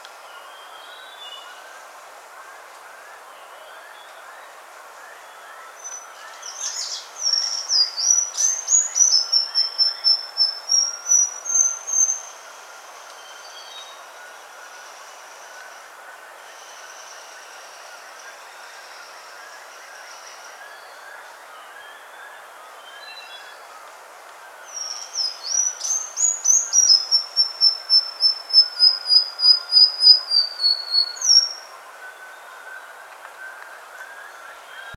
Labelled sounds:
White-gorgeted Flycatcher (Anthipes monileger)
- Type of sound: song